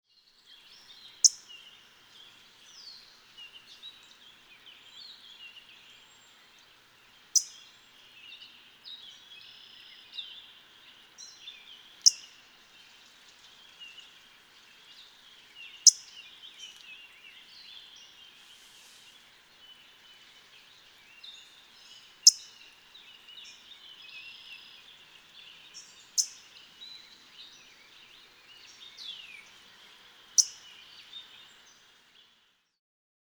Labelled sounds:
Prothonotary Warbler (Protonotaria citrea)
- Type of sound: call
- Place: Les Arends Forest Preserve, Kane County, Illinois, United States
- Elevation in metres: 200
- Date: 2020-05-29 05:36